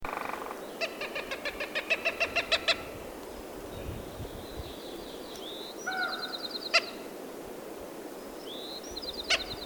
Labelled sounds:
Cooper's Hawk (Accipiter cooperii)
- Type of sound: call
- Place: Prescott National Forest (near Mayer), Yavapai County, Arizona, United States
- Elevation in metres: 1800
- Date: 2014-03-23 09:00
- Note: Calling from a tall Ponderosa snag